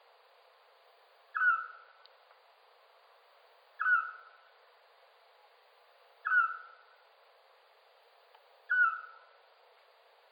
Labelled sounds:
Eurasian Scops Owl (Otus scops)
- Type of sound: song